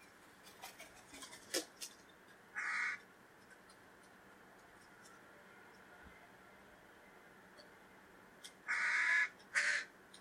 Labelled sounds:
Hooded Crow (Corvus cornix)